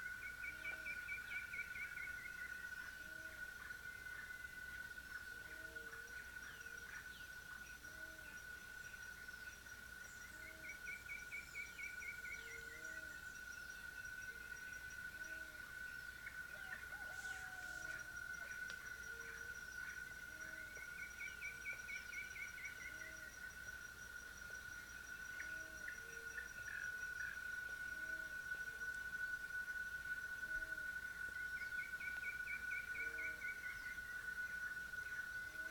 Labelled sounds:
Grey-headed Dove (Leptotila plumbeiceps)